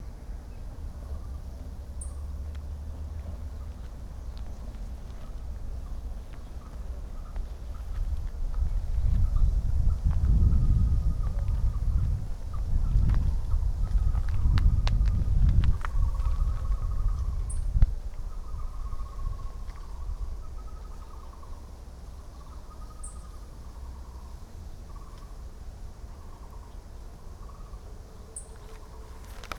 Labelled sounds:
Black-faced Bunting (Emberiza spodocephala)
- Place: Gongliao District, New Taipei City, Taiwan
- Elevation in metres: 20
- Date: 2023-03-01 08:36